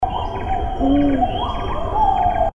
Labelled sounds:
Brown Wood Owl (Strix leptogrammica)
- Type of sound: call
- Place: Pinang Jatus, Gunung Lumut Protection Forest, East Kalimantan, Borneo, Indonesia
- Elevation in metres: 100
- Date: 2005-03-14 10:00
- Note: To our confusion, the owl called during daylight. It replied and got closer when its sound was mimicked. After we crawled into the understorey, nice views were obtained of two individuals